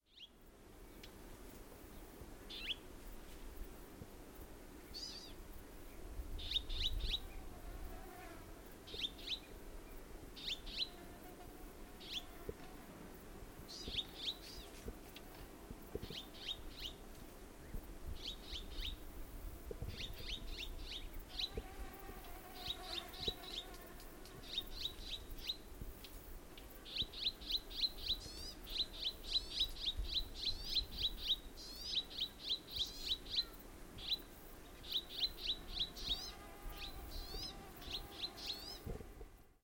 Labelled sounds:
Palestine Sunbird (Cinnyris osea)
- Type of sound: call
- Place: Mudayy, Dhofar Governorate, Oman
- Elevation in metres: 550
- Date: 2015-12-04 08:30
- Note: Male flying into to low palms, giving call repeatedly. Also Nile Valley Sunbird calling from 0:28